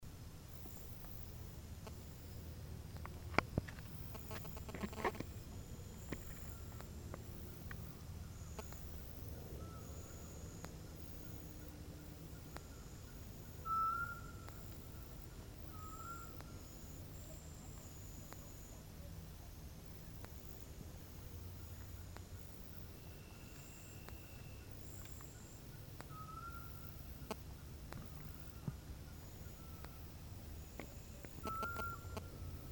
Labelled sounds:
Thicket Tinamou (Crypturellus cinnamomeus)
- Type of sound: call
- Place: La Venta, Honduras
- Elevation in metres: 850
- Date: 2016-01-31 18:30